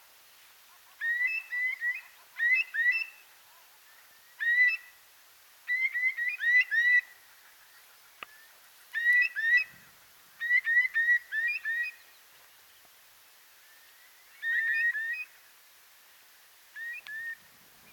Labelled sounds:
Eurasian Curlew (Numenius arquata)
- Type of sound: flight call
- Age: adult
- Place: Le Crotoy, Somme, Hauts-de-France, France
- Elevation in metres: 10
- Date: 2021-04-08 10:00